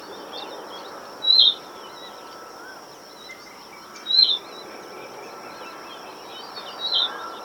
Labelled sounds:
Siberian Rubythroat (Calliope calliope)
- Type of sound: call
- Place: Lat Krabang, Thailand
- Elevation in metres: 0
- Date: 2019-12-29 07:00